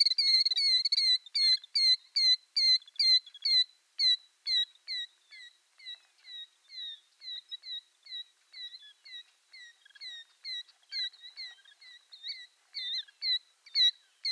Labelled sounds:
Killdeer (Charadrius vociferus)
- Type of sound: call